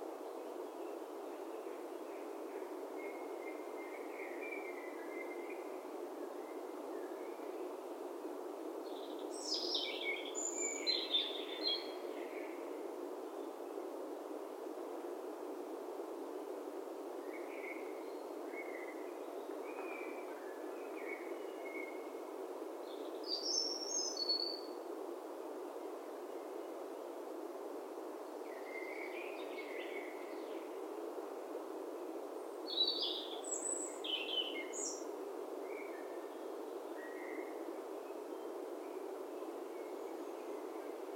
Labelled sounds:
European Robin (Erithacus rubecula)
- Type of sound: song